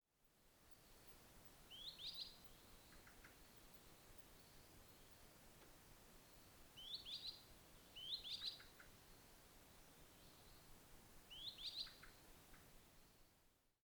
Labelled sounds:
Barn Swallow (Hirundo rustica)
- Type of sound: flight call
- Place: Gmina Narewka (near Siemianówka), Powiat hajnowski, Podlaskie, Poland
- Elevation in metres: 150
- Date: 2021-07-23 04:10